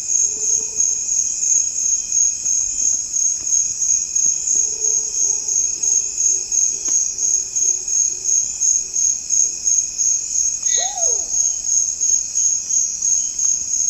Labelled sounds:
Black-and-white Owl (Strix nigrolineata)
- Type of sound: call